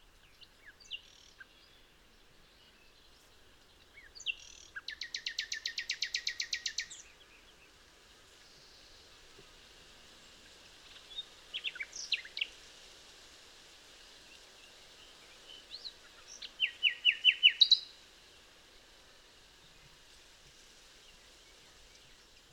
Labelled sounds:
Common Nightingale (Luscinia megarhynchos)
- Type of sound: song